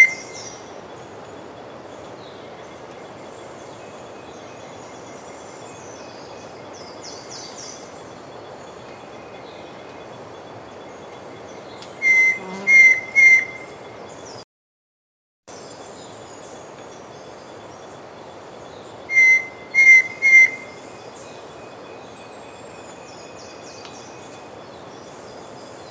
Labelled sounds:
White-bellied Antpitta (Grallaria hypoleuca)